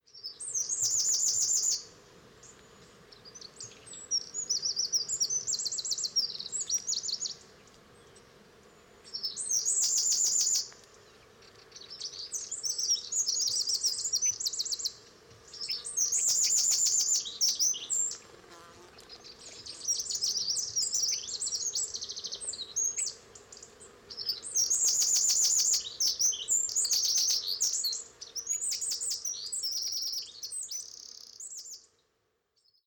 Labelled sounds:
Eurasian Wren (Troglodytes troglodytes)
- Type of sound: song, subsong
- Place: Bordeira, Aljezur, Faro, Portugal
- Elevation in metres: 40
- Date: 2019-12-30 11:30